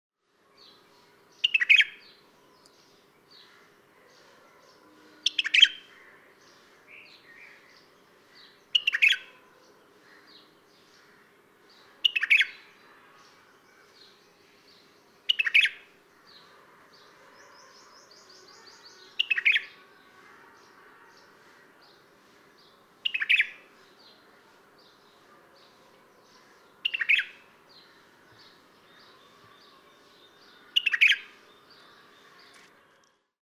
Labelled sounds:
White-eared Bulbul (Pycnonotus leucotis)
- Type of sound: song
- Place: Jodhpur, Jodhpur, Rajasthan, India
- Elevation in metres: 220
- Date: 2019-02-24 07:00